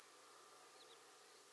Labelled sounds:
Wood Sandpiper (Tringa glareola)
- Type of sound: call, flight call, nocturnal flight call
- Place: Sainte-Feyre, Creuse, Nouvelle-Aquitaine, France
- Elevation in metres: 440
- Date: 2021-08-12 05:30